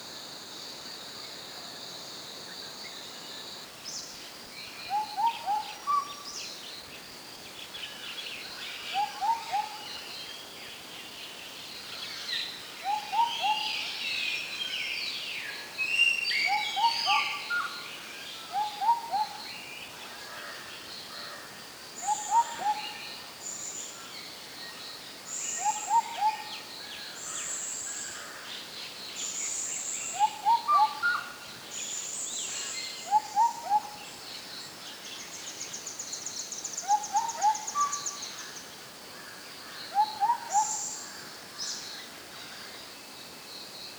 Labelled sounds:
Indian Scimitar Babbler (Pomatorhinus horsfieldii)
- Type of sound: duet, song
- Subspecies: travancoreensis
- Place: Idukki (near Kumily), Kerala, India
- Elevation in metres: 900
- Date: 1998-12-18 07:45
- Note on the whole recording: Two birds duetting a few m above ground in smaller trees. Same birds as XC655447,XC655448